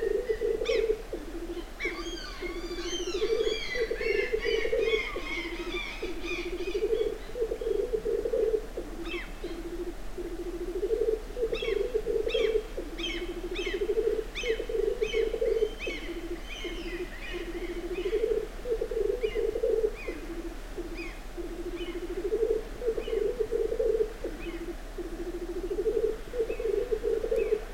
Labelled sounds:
Black Grouse (Lyrurus tetrix)